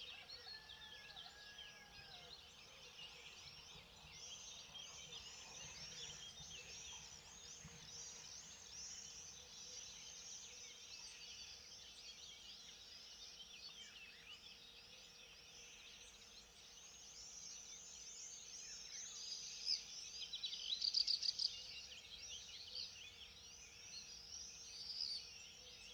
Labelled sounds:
Common Swift (Apus apus)
- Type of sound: flight call